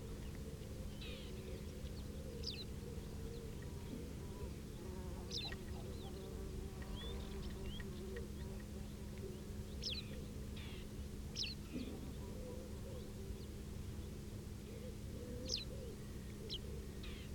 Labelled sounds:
Tawny Pipit (Anthus campestris)
- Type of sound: flight call